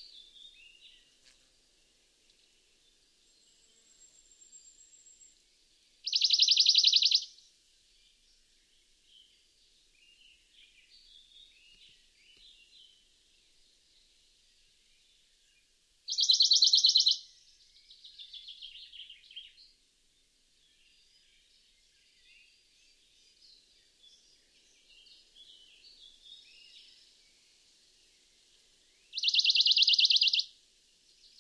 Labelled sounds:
Western Bonelli's Warbler (Phylloscopus bonelli)
- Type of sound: song